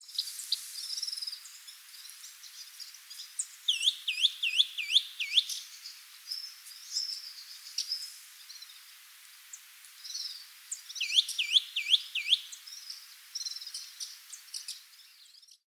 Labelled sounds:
Red-fronted Serin (Serinus pusillus)
- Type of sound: call
- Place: Vardzia, Samtskhe-Javakheti, Georgia
- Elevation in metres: 1300
- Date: 2021-09-22 08:30